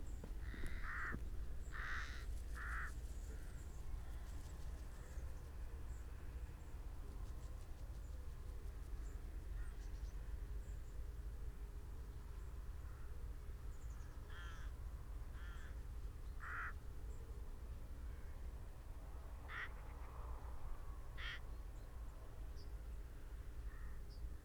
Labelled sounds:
Rook (Corvus frugilegus)
- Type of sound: call, flight call
- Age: adult
- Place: Ryedale District (near Helperthorpe), North Yorkshire, England, United Kingdom
- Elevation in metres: 80
- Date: 2020-08-18 07:50
- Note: Rook call ... dpa 4060s in parabolic to MixPre 3 ... not edited ... background noise